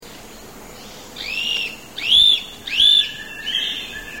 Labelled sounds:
Zimmer's Flatbill (Tolmomyias assimilis)
- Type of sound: call
- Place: Antofagasta, Riberalta, Beni, Bolivia
- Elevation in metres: 135
- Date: 1995-06-16 9:15
- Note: Certainty: 95%. After playback. Along the river beyond the village